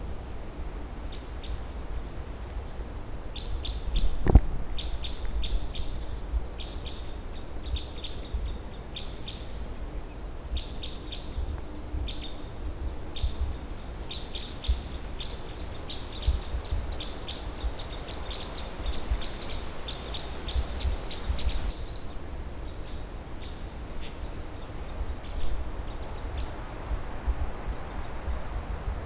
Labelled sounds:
Red Crossbill (Loxia curvirostra)
- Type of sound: call
- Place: Billudens NR, Uppland, Sweden
- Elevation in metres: 0
- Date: 2021-09-05 09:00
- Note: Archipelago. Seven individuals feeding in an European spruce